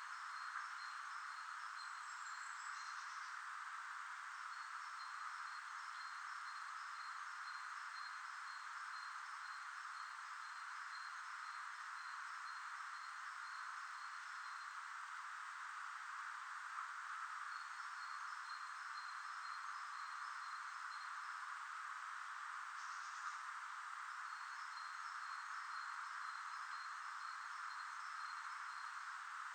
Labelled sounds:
Great Tit (Parus major)
- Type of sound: call